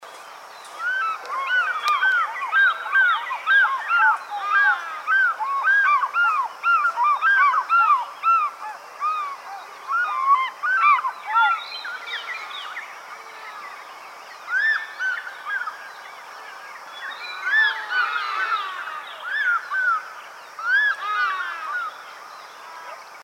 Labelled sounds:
African Fish Eagle (Haliaeetus vocifer)
- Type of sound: call
- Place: Lake Mburo National Park, Uganda
- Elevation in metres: 1300
- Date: 2012-07-04 08:30